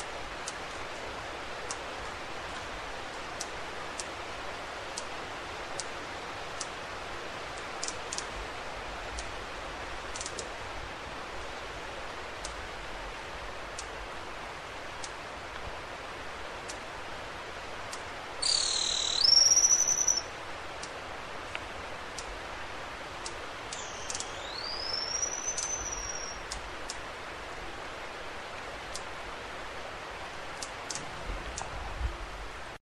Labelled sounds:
Rufous-headed Pygmy Tyrant (Pseudotriccus ruficeps)